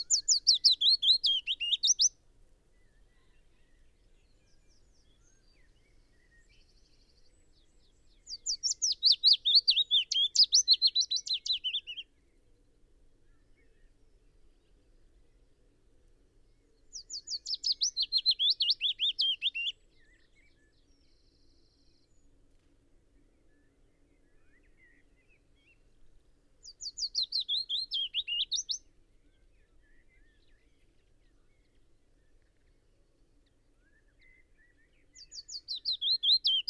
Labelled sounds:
Willow Warbler (Phylloscopus trochilus)
- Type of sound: song